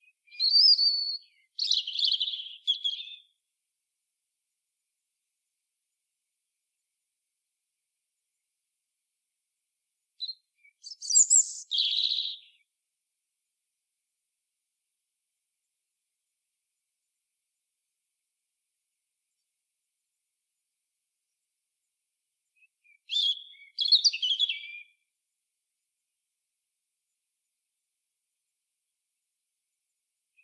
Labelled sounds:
European Robin (Erithacus rubecula)
- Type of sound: song